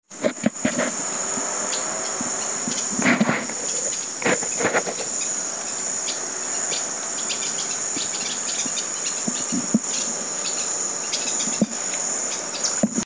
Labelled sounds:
Chestnut-crested Yuhina (Staphida everetti)
- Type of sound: call
- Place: Crocker NP Headquarters, nr. Keningau, Sabah, Malaysia
- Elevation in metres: 1100
- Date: 2013-05-15 09:50